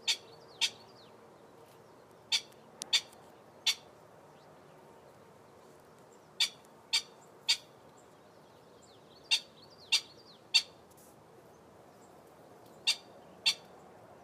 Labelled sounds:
Ridgway's Rail (Rallus obsoletus)
- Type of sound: call